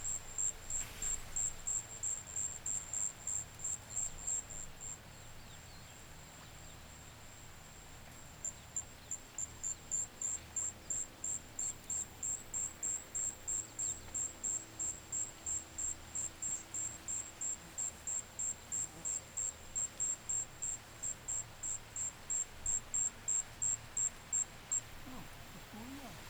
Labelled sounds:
Reed Cricket (Natula averni)
- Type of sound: calling song
- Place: Akheloos delta, loc.6, Greece
- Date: 2011-09-06 04:59